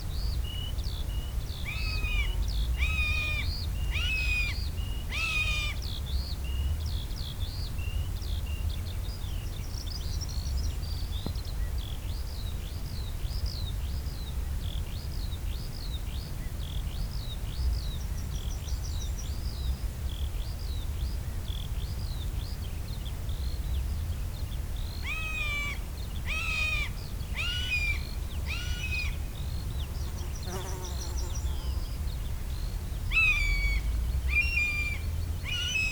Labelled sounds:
Common Buzzard (Buteo buteo)